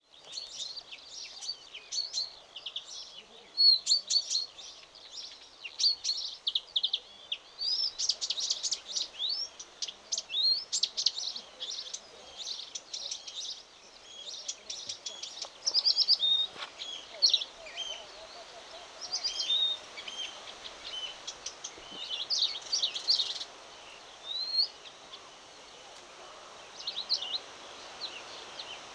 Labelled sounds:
Blyth's Reed Warbler (Acrocephalus dumetorum)
- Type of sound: song
- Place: Mörbylånga Municipality, Kalmar län, Sweden
- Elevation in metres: 0
- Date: 2020-05-24 09:00